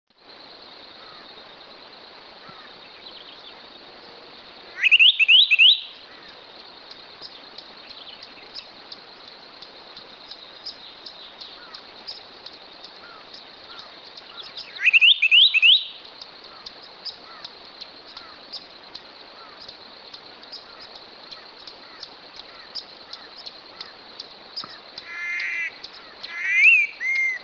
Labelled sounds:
Helmeted Manakin (Antilophia galeata)
- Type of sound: song
- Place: 1Brasília National Park, Brasília/DF., Brazil
- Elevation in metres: 1086
- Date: 2011-07-07 10:09
- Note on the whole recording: Gallery forest. Milho Cozido stream. After playback